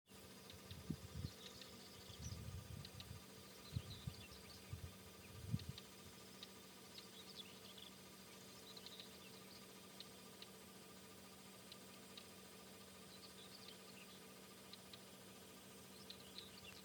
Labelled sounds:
Whinchat (Saxicola rubetra)
- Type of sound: alarm call, begging call
- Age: adult, juvenile
- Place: ZPS Sila grande, Italy
- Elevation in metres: 1600
- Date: 2023-07-05 17:06
- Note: cas-